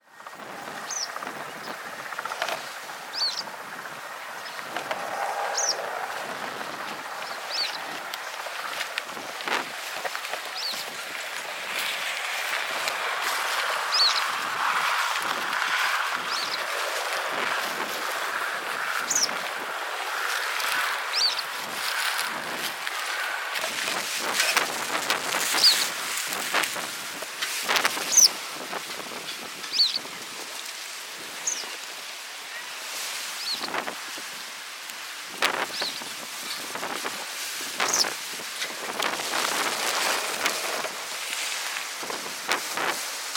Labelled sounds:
Western Yellow Wagtail (Motacilla flava)
- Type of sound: call
- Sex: female
- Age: adult
- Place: Tazovsky, Tazovsky District, Yamalo-Nenetskiy, Russian Federation
- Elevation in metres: 30
- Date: 2017-07-05 18:00